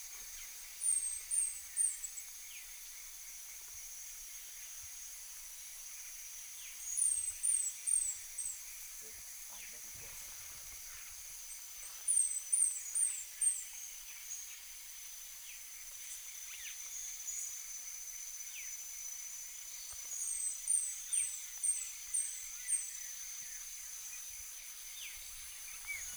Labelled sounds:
Grauer's Broadbill (Pseudocalyptomena graueri)